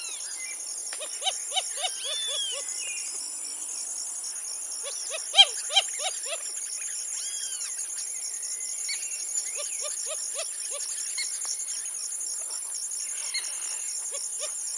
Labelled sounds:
Wattled Jacana (Jacana jacana)
- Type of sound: call
- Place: Reserva Ecológica de Guapi Açu (REGUA), RJ, Brazil
- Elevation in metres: 30
- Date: 2015-10-30 11:40